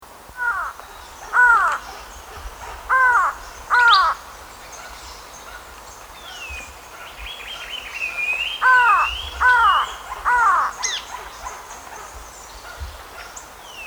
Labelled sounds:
Collared Antshrike (Thamnophilus bernardi)
- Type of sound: song
- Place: Quebrada Limon, Lambayeque, Peru
- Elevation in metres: 400